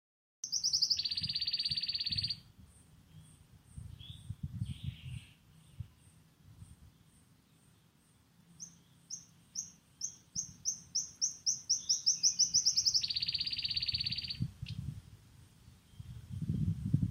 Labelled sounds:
Knysna Warbler (Bradypterus sylvaticus)
- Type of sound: song
- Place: Cape Town, Cape Town, Western Cape, South Africa
- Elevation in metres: 386
- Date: 2019-12-01 08:36
- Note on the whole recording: Recording as is from phone. Thick fynbos/forest vegetation